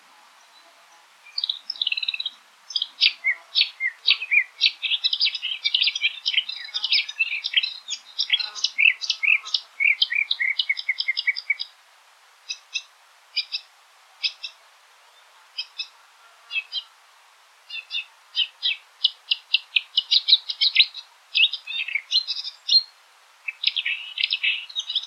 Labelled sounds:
Marsh Warbler (Acrocephalus palustris)
- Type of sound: song
- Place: Strängnäs Municipality, Södermanland County, Sweden
- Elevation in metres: 10
- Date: 2022-06-20 16:35